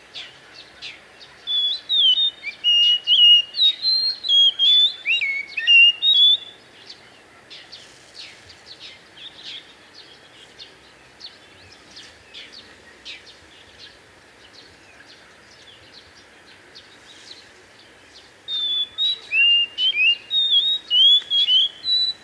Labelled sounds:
Blue Whistling Thrush (Myophonus caeruleus)
- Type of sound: song